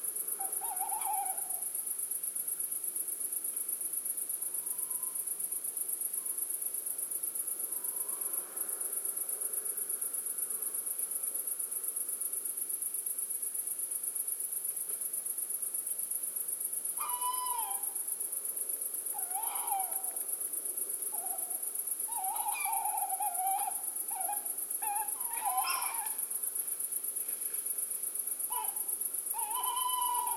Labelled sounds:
Tawny Owl (Strix aluco)
- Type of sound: call